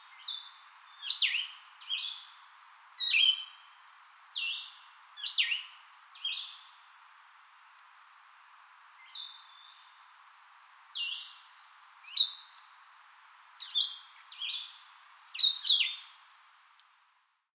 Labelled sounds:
Blue-headed Vireo (Vireo solitarius)
- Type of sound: song